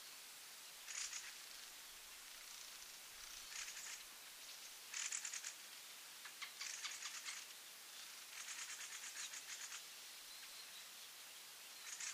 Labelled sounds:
Mistle Thrush (Turdus viscivorus)